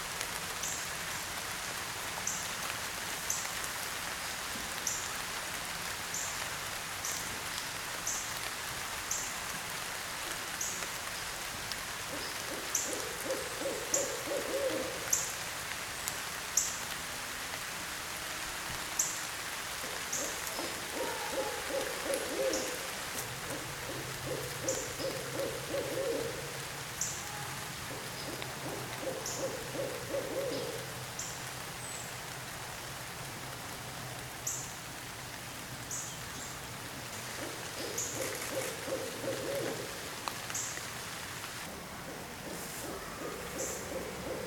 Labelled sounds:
Barred Owl (Strix varia)